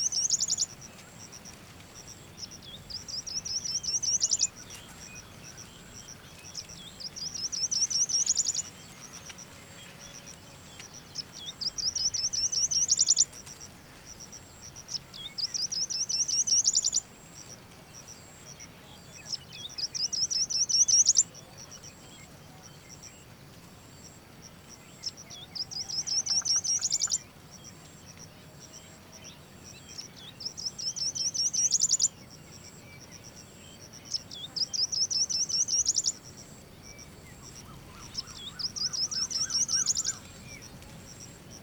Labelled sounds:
Grey-breasted Prinia (Prinia hodgsonii)
- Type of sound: song